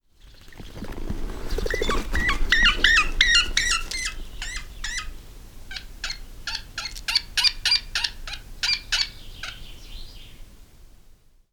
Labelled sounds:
European Green Woodpecker (Picus viridis)
- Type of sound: flight call
- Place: Levanger, Nord-Trøndelag, Norway
- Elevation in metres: 150
- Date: 2016-04-12 10:00